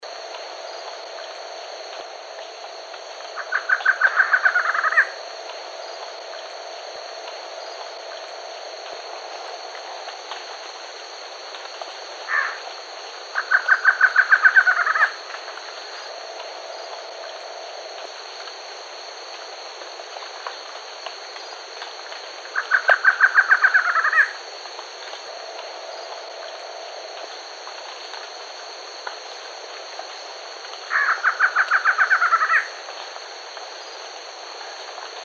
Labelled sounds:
Barred Antshrike (Thamnophilus doliatus)
- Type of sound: call, song
- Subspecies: doliatus
- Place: PNN Amacaycau, Leticia, Amazonas, Colombia
- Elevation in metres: 110